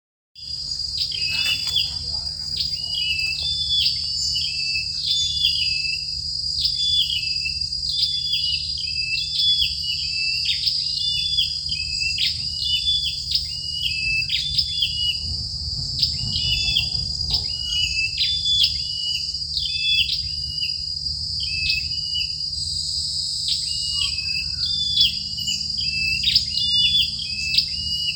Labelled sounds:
Ashy Tailorbird (Orthotomus ruficeps)
- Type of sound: song
- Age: adult
- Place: Pulau Ubin (near Singapore), Singapore
- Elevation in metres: 10
- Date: 2021-07-03 11:57
- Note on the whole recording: A group of at least 4 ashy tailorbirds seen actively moving around. Unsure how many birds were actually calling